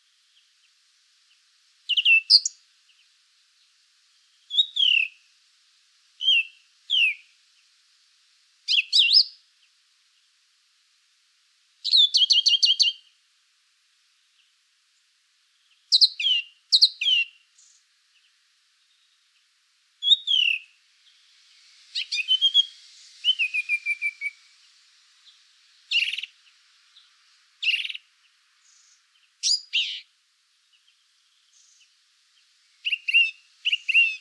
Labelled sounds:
Song Thrush (Turdus philomelos)
- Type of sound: song